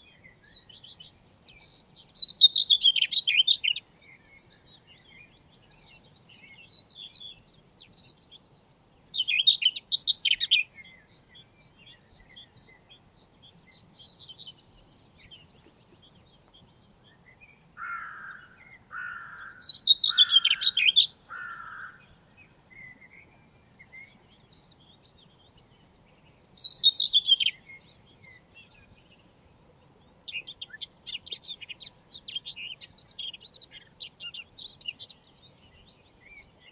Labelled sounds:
Common Whitethroat (Curruca communis)
- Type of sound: song